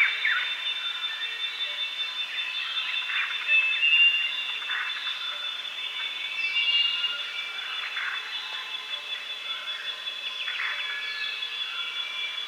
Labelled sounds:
Cabanis's Greenbul (Phyllastrephus cabanisi)
- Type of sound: song